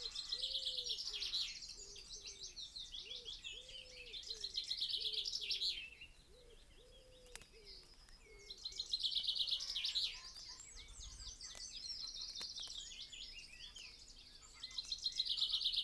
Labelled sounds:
Common Chaffinch (Fringilla coelebs)
- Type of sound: song